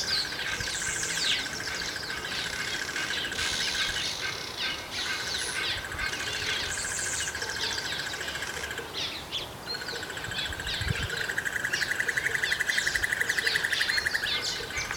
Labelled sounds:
Crested Barbet (Trachyphonus vaillantii)
- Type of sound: call